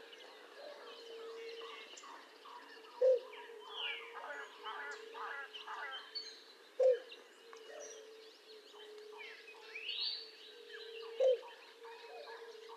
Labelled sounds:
Russet-crowned Motmot (Momotus mexicanus)
- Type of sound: call